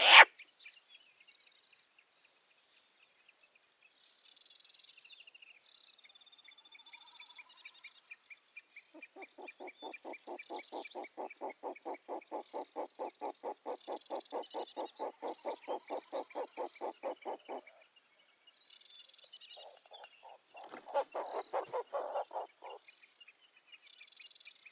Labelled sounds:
Short-eared Owl (Asio flammeus)